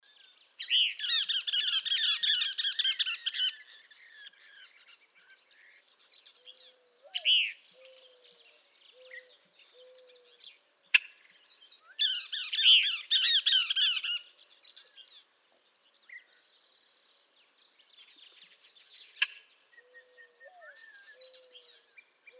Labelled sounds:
Cassin's Kingbird (Tyrannus vociferans)
- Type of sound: call
- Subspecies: vociferans
- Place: San Bernardino National Wildlife Refuge, Cochise County, Arizona, United States
- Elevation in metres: 1100
- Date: 2015-05-17 07:59